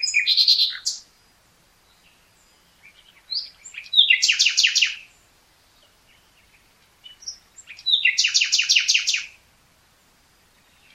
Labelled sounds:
Common Nightingale (Luscinia megarhynchos)
- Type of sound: song